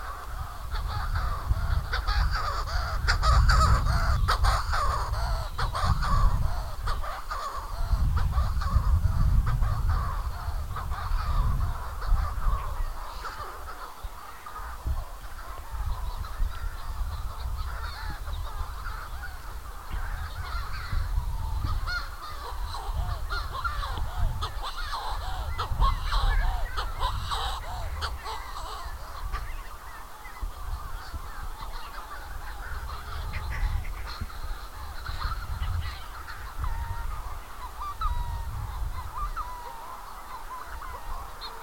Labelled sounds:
Manx Shearwater (Puffinus puffinus)
- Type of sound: flight call